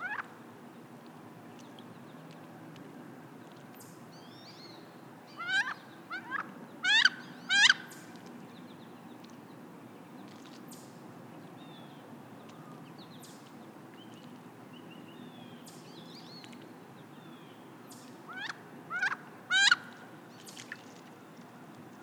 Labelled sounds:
Wood Duck (Aix sponsa)
- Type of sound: call